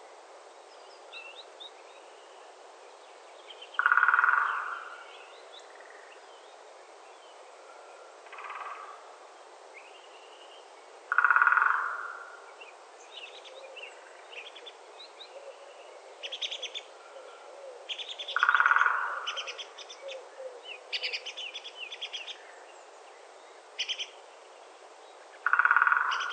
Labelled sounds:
Great Spotted Woodpecker (Dendrocopos major)